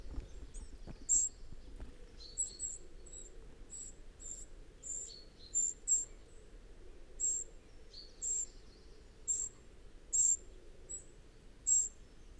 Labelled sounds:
Eurasian Wren (Troglodytes troglodytes)
- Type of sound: call
- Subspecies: troglodytes
- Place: Ryedale District, (near West Lutton), North Yorkshire, England, United Kingdom
- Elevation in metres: 100
- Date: 2020-08-02 07:12